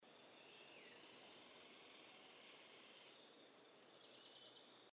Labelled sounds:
Red-crowned Woodpecker (Melanerpes rubricapillus)
- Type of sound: call
- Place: Santa Marta, Magdalena, Colombia
- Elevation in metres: 10
- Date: 2017-10-01 06:00